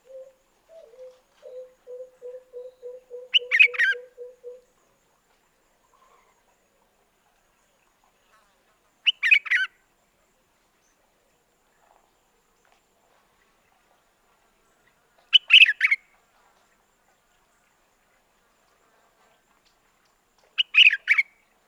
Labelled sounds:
Common Bulbul (Pycnonotus barbatus)
- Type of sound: song